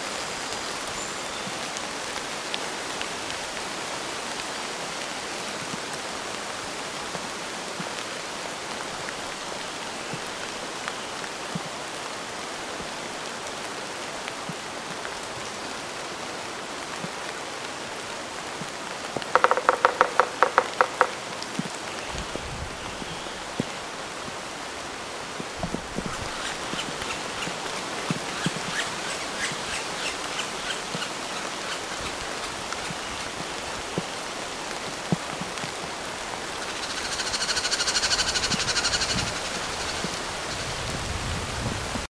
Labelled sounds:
Yellow-bellied Sapsucker (Sphyrapicus varius)
- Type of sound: call